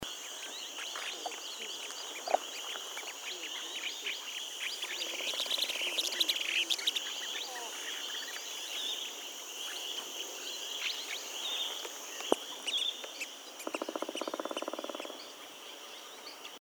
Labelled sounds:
Collared Plover (Charadrius collaris)
- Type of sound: call
- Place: Palumeu, Suriname
- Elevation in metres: 170
- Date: 2011-03-13 15:25
- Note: Natural calls and a song-like bout, then flight calls (just before woodpecker drum) from six birds on airstrip. While giving 'song-like' phrase, one bird inflated forehead, bill partly open, standing more upright then approaching second bird in a display (male towards female?)